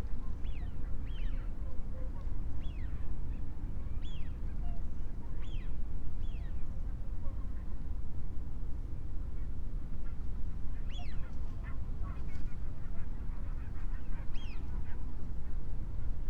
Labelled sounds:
Eurasian Wigeon (Mareca penelope)